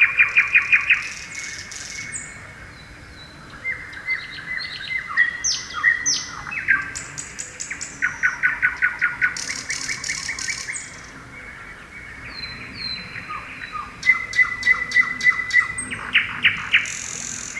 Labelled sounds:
Thrush Nightingale (Luscinia luscinia)
- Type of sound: song